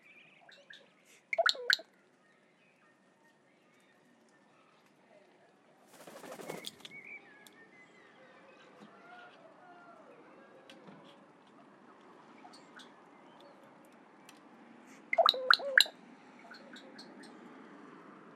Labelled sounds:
New Zealand Kaka (Nestor meridionalis)
- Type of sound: call